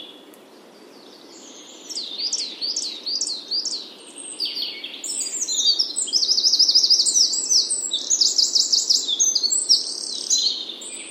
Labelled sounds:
Eurasian Wren (Troglodytes troglodytes)
- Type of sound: song